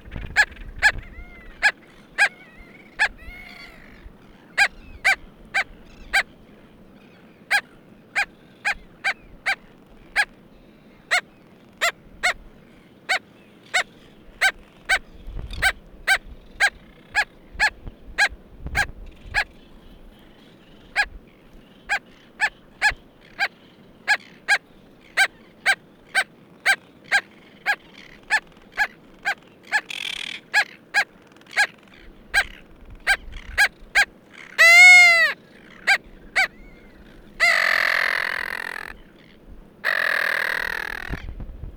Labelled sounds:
Bridled Tern (Onychoprion anaethetus)
- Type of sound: call